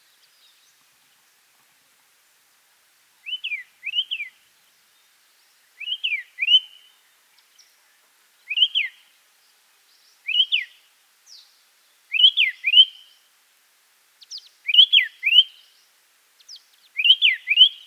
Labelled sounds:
White-browed Scrub Robin (Cercotrichas leucophrys)
- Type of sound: call